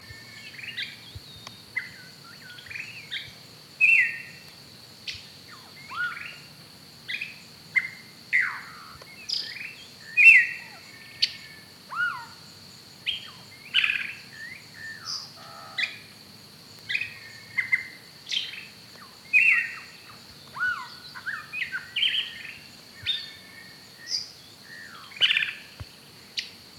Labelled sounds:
Blue-and-white Mockingbird (Melanotis hypoleucus)
- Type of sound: song
- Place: Canyon del Sumidero, Chiapas, Mexico
- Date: 2003-04-15 07:15
- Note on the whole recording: ID certainty 100%. (Archiv. tape 167 side A track 26 seq. A)